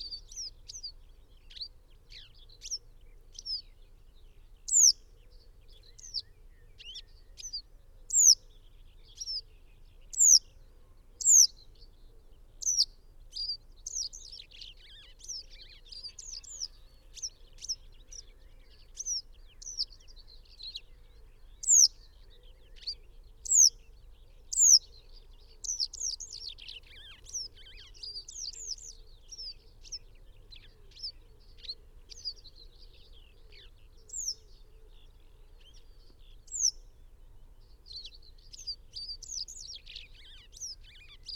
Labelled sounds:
Western Yellow Wagtail (Motacilla flava)